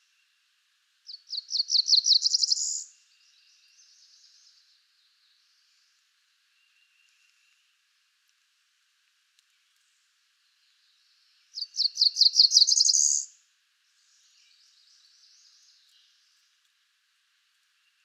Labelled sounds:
Cerulean Warbler (Setophaga cerulea)
- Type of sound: song